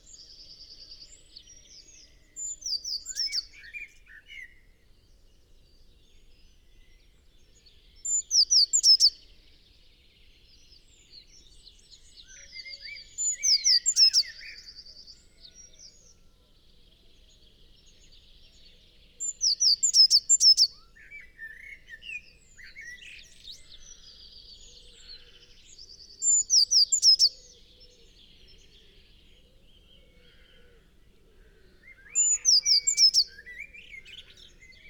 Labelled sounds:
Eurasian Blue Tit (Cyanistes caeruleus)
- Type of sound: song